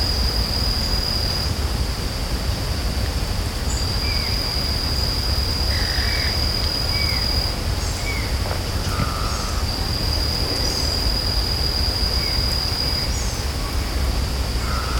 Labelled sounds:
Northern Bentbill (Oncostoma cinereigulare)
- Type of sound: song